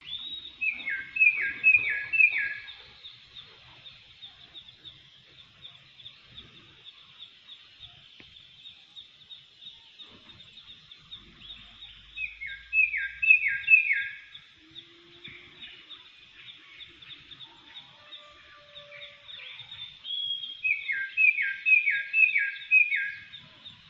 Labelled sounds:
Rüppell's Robin-Chat (Cossypha semirufa)
- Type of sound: imitation, song
- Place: Mandegee farm, oloitoktok, Kenya
- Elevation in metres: 1500
- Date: 2020-10-01 18:25